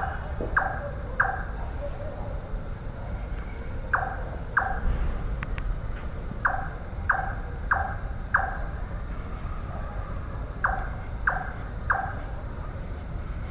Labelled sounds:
Large-tailed Nightjar (Caprimulgus macrurus)
- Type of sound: call